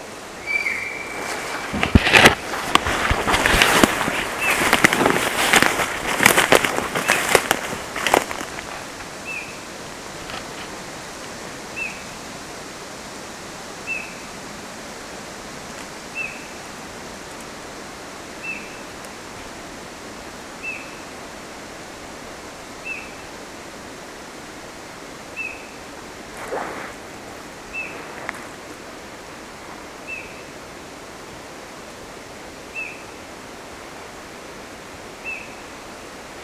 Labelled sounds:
Eurasian Bullfinch (Pyrrhula pyrrhula)
- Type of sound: call